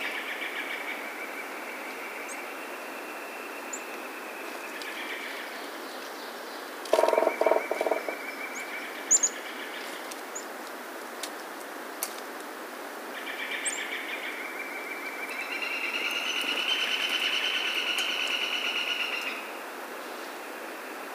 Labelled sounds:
Northern Flicker (Colaptes auratus)